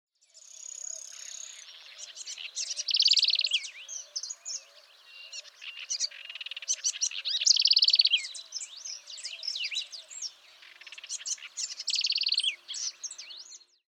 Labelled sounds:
House Wren (Troglodytes aedon)